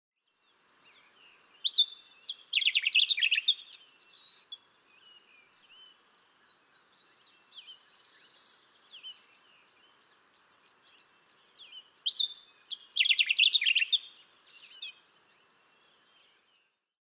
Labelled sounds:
Sombre Greenbul (Andropadus importunus)
- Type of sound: song
- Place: Mkhuze Game Reserve, Kwazulu-Natal, South Africa
- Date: 2014-11-05 09:00